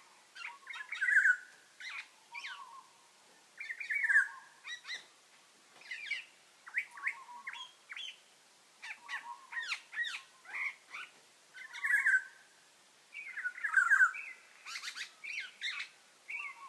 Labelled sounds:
Olive-backed Oriole (Oriolus sagittatus)